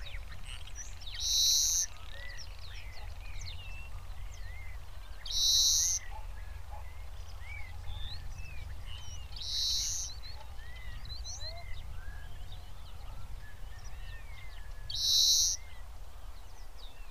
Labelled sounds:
European Greenfinch (Chloris chloris)